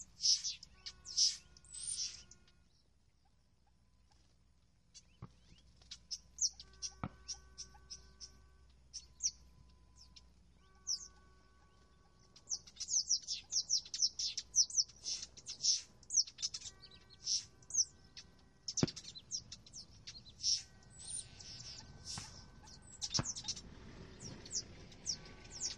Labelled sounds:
Black-headed Weaver (Ploceus melanocephalus)